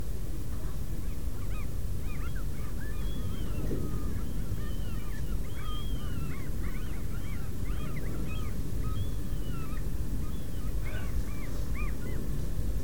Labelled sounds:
Common Gull (Larus canus)
- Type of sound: flight call, nocturnal flight call
- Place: Great Britain (near Hunmanby), North Yorkshire, England, United Kingdom
- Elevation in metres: 60
- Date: 2021-03-21 21:56